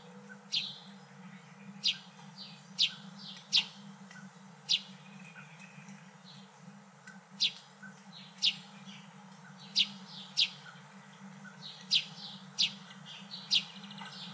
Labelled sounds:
Eurasian Tree Sparrow (Passer montanus)